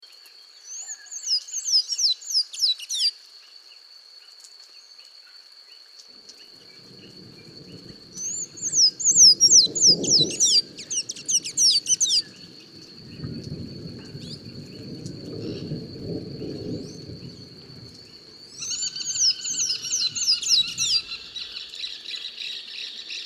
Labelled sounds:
Sayaca Tanager (Thraupis sayaca)
- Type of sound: call, song
- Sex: male
- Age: adult
- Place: Barba Azul Nature Reserve, Beni, Bolivia
- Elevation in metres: 150
- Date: 2021-11-15 17:51
- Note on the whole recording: exposed perch 15 m up on top of an isolated tree, singing after a rain shower; interval shortened at 2:13 for more from the top of a 4 m citrus tree, possibly but not necessarily the same bird as the first part, from four minutes later in the same clearing, but multiples are around; interval shortened at 1:43 by 6 seconds; subspecies ? (boliviana vs. obscura)